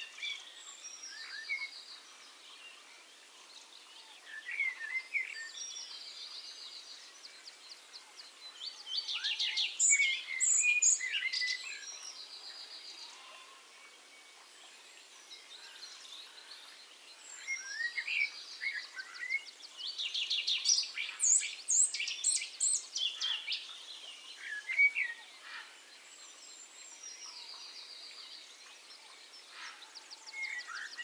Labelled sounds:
Common Redstart (Phoenicurus phoenicurus)
- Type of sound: song